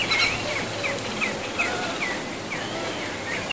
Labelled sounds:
Great Spotted Cuckoo (Clamator glandarius)
- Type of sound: call
- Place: Ezor Yehiam (near Kabri), Akko, North District, Israel
- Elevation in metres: 80
- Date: 2014-04-27 16:30
- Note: Long and wide tail